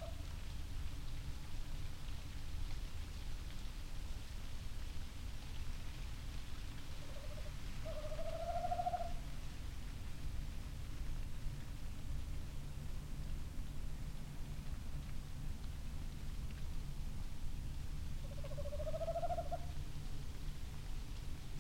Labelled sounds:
Tawny Owl (Strix aluco)
- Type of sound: call